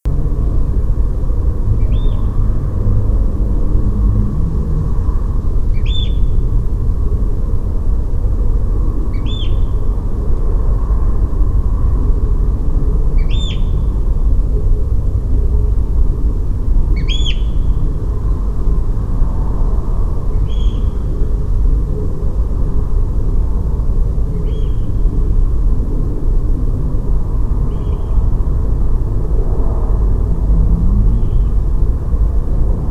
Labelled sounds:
Eurasian Oystercatcher (Haematopus ostralegus)
- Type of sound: nocturnal flight call
- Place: Neu Wulmstorf (Harburg, Niedersachsen), Germany
- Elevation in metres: 10
- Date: 2019-04-20 00:04